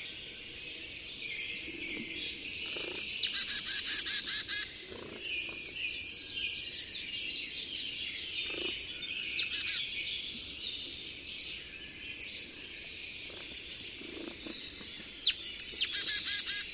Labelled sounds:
Marsh Tit (Poecile palustris)
- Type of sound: song